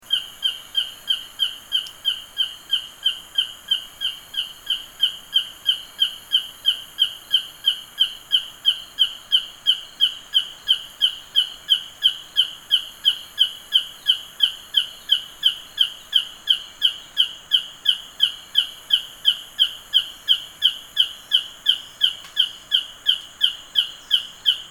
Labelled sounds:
Choco Tapaculo (Scytalopus chocoensis)
- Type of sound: song
- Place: Trail to the Rio Mira 4 km. west of Alto Tambo, Esmeraldas, Ecuador
- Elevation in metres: 650
- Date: 2011-07-30 09:50
- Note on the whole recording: natural vocalization; first second or so of the first song cut off